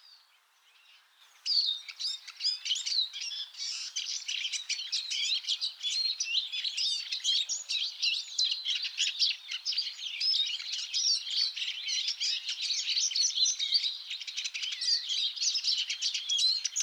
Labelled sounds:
Eurasian Siskin (Spinus spinus)